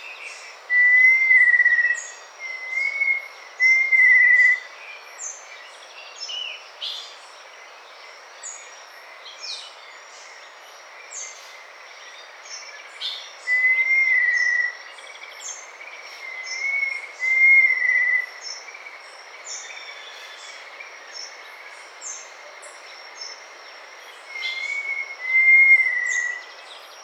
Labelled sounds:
Little Tinamou (Crypturellus soui)
- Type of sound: song